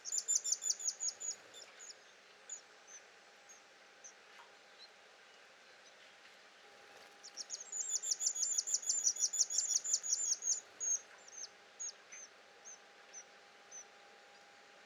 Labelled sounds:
White-throated Dipper (Cinclus cinclus)
- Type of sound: begging call